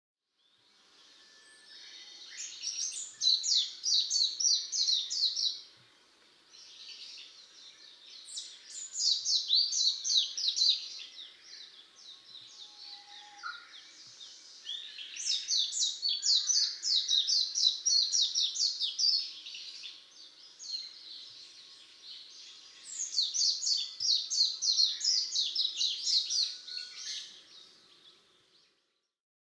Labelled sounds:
Warbling White-eye (Zosterops japonicus)
- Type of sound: song
- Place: Tairo-Ike, Miyakejima, Japan
- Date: 2015-05-21 16:00